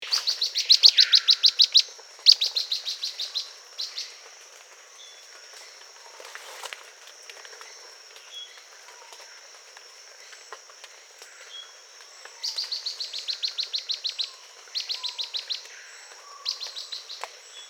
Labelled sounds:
Spot-backed Antbird (Hylophylax naevius)
- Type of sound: call
- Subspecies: ochraceus
- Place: Cristalino Jungle Lodge, MT, Brazil
- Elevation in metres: 250
- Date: 2009-09-10 07:00